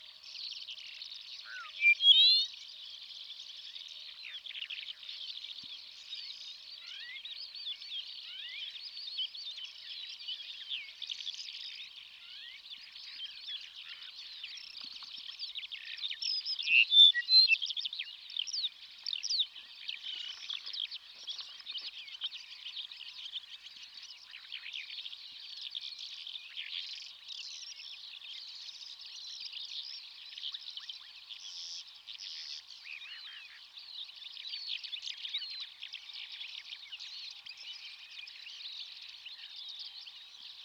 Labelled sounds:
Dupont's Lark (Chersophilus duponti)
- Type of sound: song
- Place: Campo de Belchite (near Codo), Zaragoza, Aragon, Spain
- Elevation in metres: 260
- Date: 2022-05-18 06:00